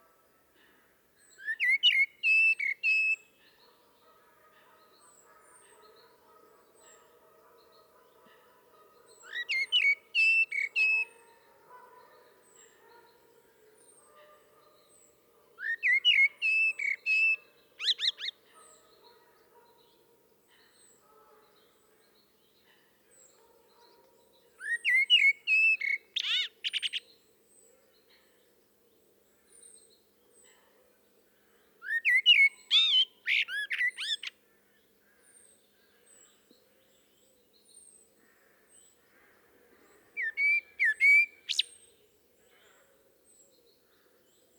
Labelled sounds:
Common Blackbird (Turdus merula)
- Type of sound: song